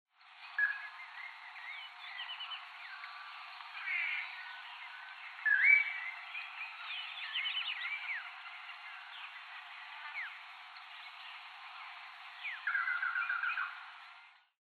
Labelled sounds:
Lance-tailed Manakin (Chiroxiphia lanceolata)
- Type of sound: song
- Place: Ecoparque Los Besotes, Valledupar, Cesar, Colombia
- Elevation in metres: 900
- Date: 2008-04-21 12:00